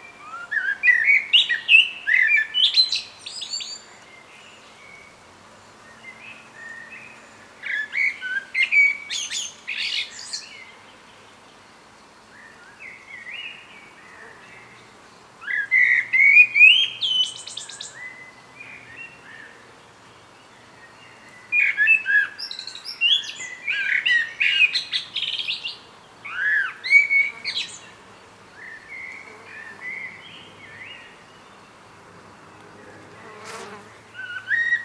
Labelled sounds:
Common Blackbird (Turdus merula)
- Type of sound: song